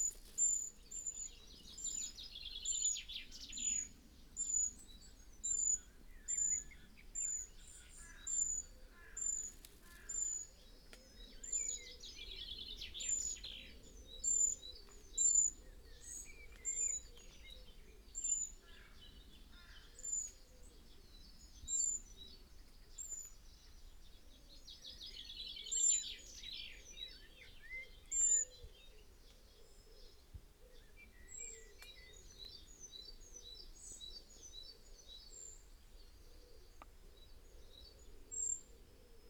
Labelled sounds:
Eurasian Treecreeper (Certhia familiaris)
- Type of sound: call